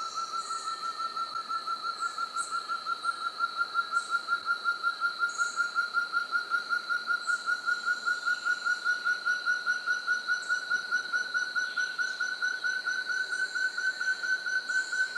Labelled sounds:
Schwartz's Antthrush (Chamaeza turdina)
- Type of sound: song